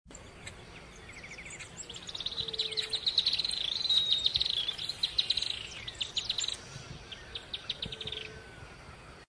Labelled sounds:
Firewood-gatherer (Anumbius annumbi)
- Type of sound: song
- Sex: female, male
- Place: Reserva El Cachapé, Chaco -26.54, -59.00, Argentina
- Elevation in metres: 50
- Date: 2000-10-16 07:30
- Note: Duet of a nesting pair in an isolated thorny tree